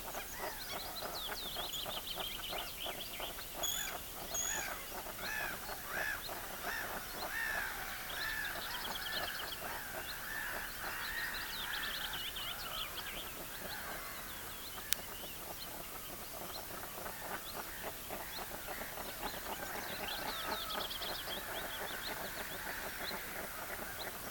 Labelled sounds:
Red-breasted Merganser (Mergus serrator)
- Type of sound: call